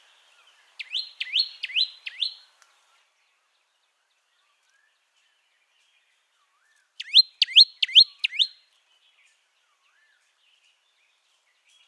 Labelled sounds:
Common Tailorbird (Orthotomus sutorius)
- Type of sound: call
- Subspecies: longicauda
- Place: Pak Sha O, Sai Kung District, New Territories, Hong Kong, China
- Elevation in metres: 70
- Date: 2021-03-14 07:30
- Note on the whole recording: Edge of evergreen broadleaf secondary forest. Normalised, 24dB HP 800Hz